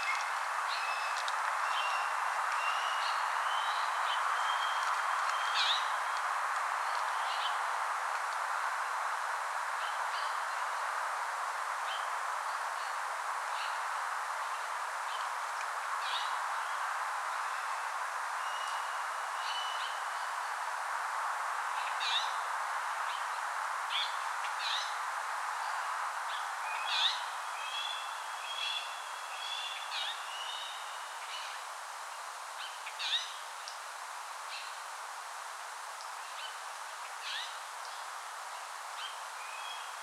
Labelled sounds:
Harris's Hawk (Parabuteo unicinctus)
- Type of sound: call